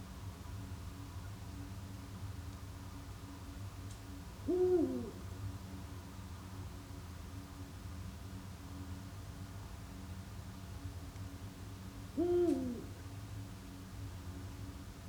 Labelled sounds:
Eurasian Eagle-Owl (Bubo bubo)